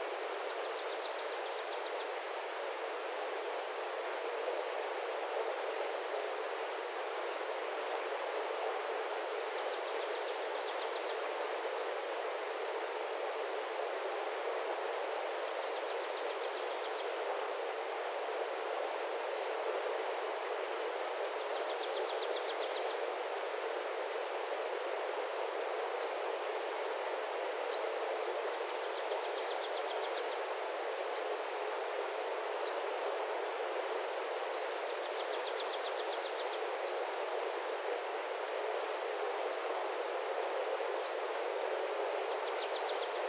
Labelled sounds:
Marsh Tit (Poecile palustris)
- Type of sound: song